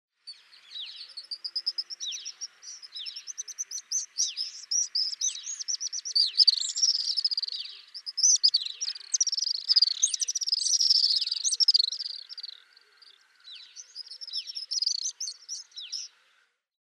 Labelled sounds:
Little Swift (Apus affinis)
- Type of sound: call
- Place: Calvinia, Northern Cape, South Africa
- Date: 2017-09-21 17:30
- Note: Calls of a small colony